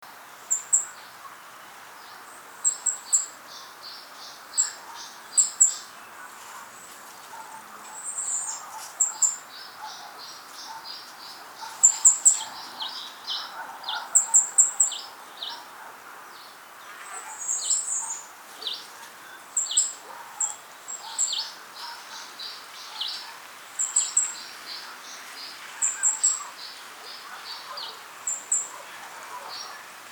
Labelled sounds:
European Robin (Erithacus rubecula)
- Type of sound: call
- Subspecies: superbus
- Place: Chanajiga Laurel forest, Tenerife, Canary Islands., Spain
- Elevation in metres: 1100
- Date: 2010-03-07 15:14
- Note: For some authors Ssp. superbus is a full species. Goldcrest background species is Tenerife Goldcrest, a full species